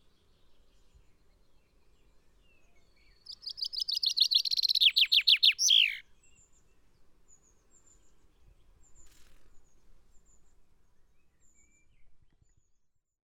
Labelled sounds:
Common Chaffinch (Fringilla coelebs)
- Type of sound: song